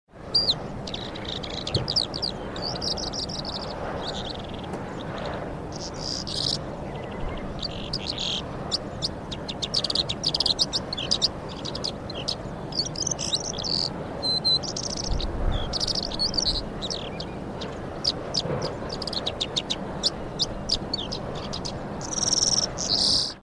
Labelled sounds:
Calandra Lark (Melanocorypha calandra)
- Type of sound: song
- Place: La Janda, Spain
- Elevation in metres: 0
- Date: 2013-03-24